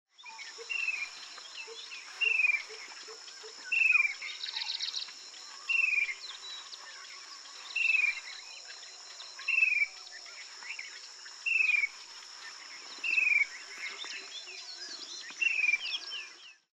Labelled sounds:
Chestnut-capped Babbler (Timalia pileata)
- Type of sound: song
- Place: Manas National Park, Assam, India
- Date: 2018-04-09 06:15